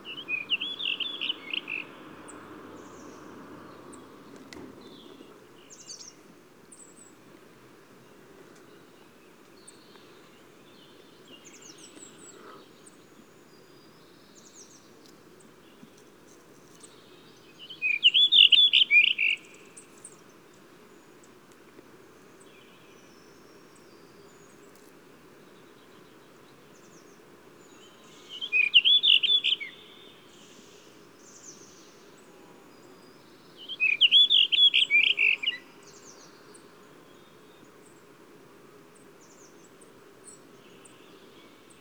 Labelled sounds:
Blue Rock Thrush (Monticola solitarius)
- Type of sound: song